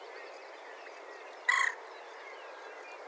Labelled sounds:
Common Moorhen (Gallinula chloropus)
- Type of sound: call
- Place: Arrondissement de Caen (near Saint-Pierre-du-Jonquet), Calvados, Normandy, France
- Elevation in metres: 0
- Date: 2024-04-08 06:50